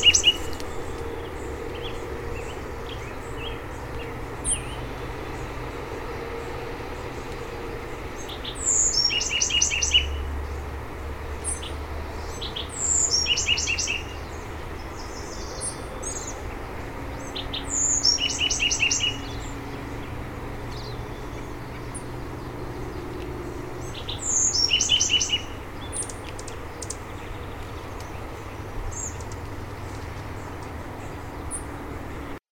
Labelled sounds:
Song Sparrow (Melospiza melodia)
- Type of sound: adult; calls given while perched Recorded on a Marantz PMD661 recorder using a Sennheiser ME66 microphone. playback-used:no